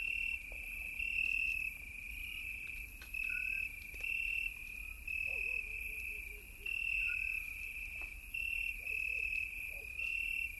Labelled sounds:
Eurasian Scops Owl (Otus scops)
- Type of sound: song